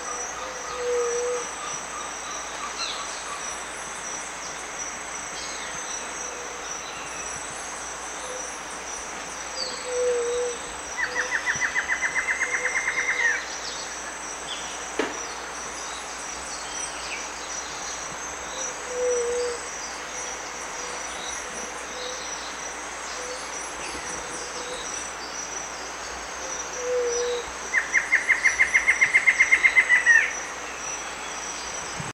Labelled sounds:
Black-hooded Antshrike (Thamnophilus bridgesi)
- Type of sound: song